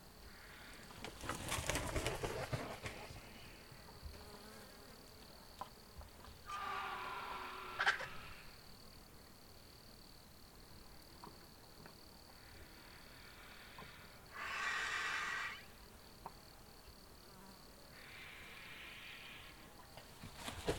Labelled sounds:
Griffon Vulture (Gyps fulvus)
- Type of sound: call